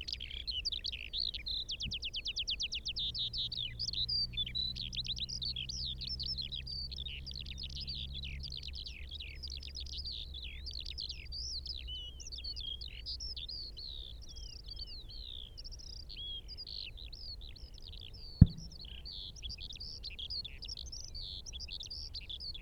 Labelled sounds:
Eurasian Skylark (Alauda arvensis)
- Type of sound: song